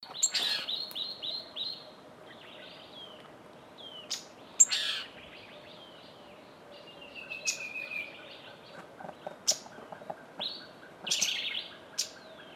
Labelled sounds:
Black-backed Puffback (Dryoscopus cubla)
- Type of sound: call
- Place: Port Alfred, Western District, Eastern Cape, South Africa
- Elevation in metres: 110
- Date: 2019-08-10 09:30
- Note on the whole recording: Several birds seen flitting through a natural forest and displaying and all calling at once near a small stream in late winter